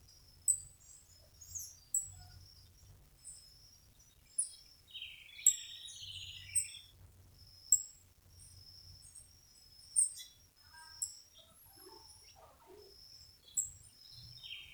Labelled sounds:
Saffron Finch (Sicalis flaveola)
- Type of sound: call
- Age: adult
- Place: Cananéia, Cananéia, São Paulo, Brazil
- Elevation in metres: 10
- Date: 2020-05-04 10:30